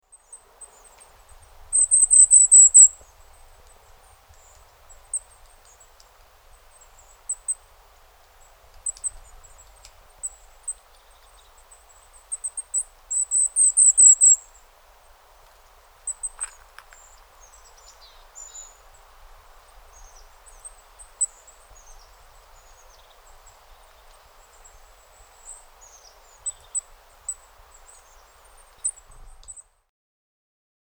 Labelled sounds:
Goldcrest (Regulus regulus)
- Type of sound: call
- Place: Gmina Lipowiec Kościelny (near Mława), mławski, mazowieckie, Poland
- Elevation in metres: 170
- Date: 2017-01-30 11:00